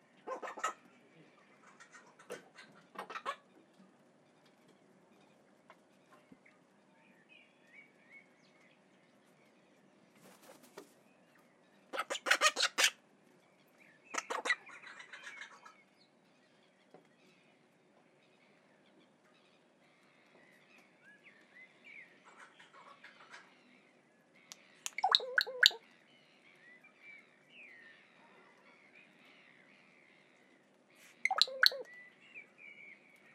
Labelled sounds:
New Zealand Kaka (Nestor meridionalis)
- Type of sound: call